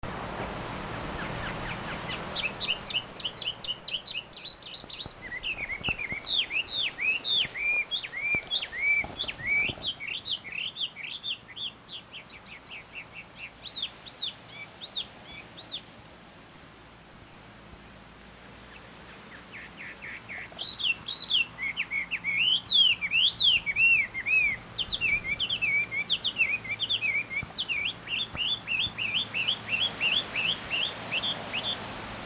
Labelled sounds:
Taiwan Hwamei (Garrulax taewanus)
- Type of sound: song
- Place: nr Kenting National Park, Taiwan
- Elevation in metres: 50
- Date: 2009-04-22 13:00